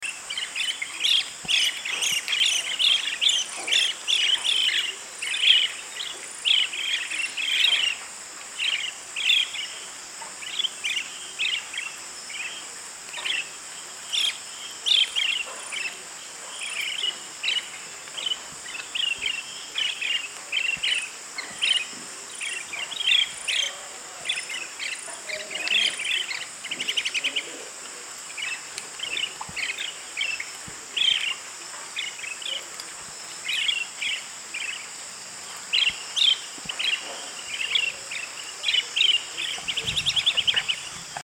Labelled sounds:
White-throated Bee-eater (Merops albicollis)
- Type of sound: call
- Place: Kakum NP (walkway), Ghana
- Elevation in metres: 220
- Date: 2016-04-06